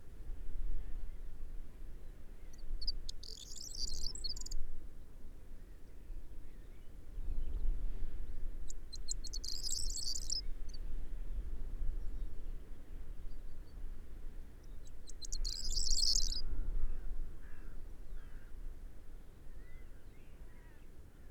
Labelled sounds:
Corn Bunting (Emberiza calandra)
- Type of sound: song
- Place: Ryedale District, (near Helperthorpe), North Yorkshire, England, United Kingdom
- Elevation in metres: 90
- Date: 2020-04-18 06:53